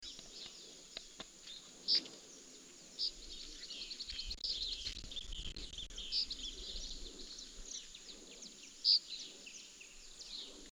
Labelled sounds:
White-winged Swallow (Tachycineta albiventer)
- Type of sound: flight call
- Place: Ponte das Laranjeiras, Piraí, RJ, Brazil
- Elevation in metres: 380
- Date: 2019-12-27 12:15